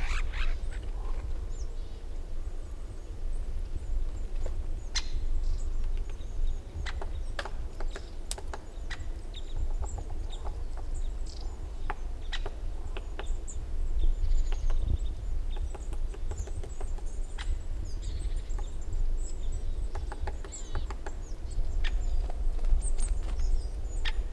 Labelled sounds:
Great Spotted Woodpecker (Dendrocopos major)